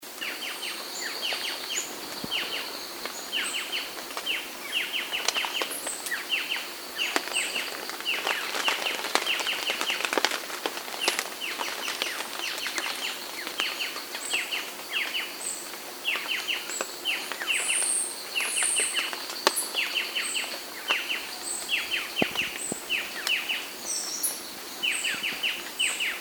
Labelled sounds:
Plain Antvireo (Dysithamnus mentalis)
- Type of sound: call
- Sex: female, male
- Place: Serra de Baturite, Ceara, Brazil
- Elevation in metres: 550
- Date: 1998-03-16 08:00